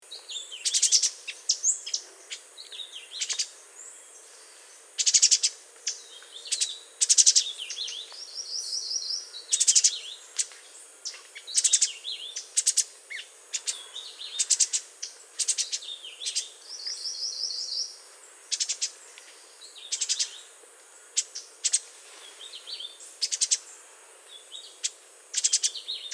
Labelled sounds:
Tooth-billed Wren (Odontorchilus cinereus)
- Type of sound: call
- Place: Cristalino Jungle Lodge, MT, Brazil
- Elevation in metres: 250
- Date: 2009-09-09 10:00